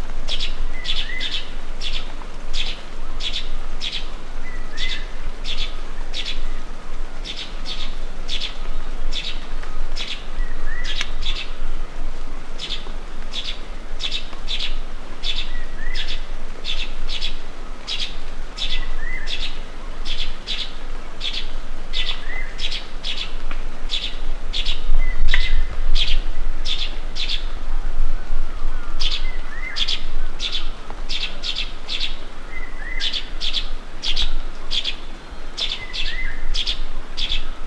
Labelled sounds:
Sultan Tit (Melanochlora sultanea)
- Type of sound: call